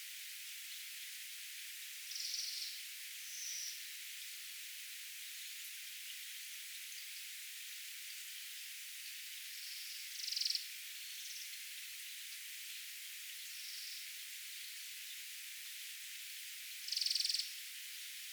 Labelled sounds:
Thorn-tailed Rayadito (Aphrastura spinicauda)
- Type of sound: call